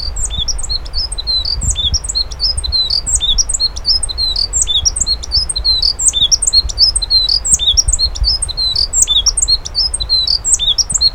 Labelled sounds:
Timberline Wren (Thryorchilus browni)
- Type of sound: song